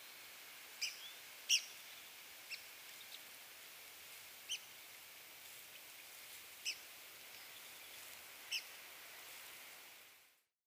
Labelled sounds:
Red-cockaded Woodpecker (Leuconotopicus borealis)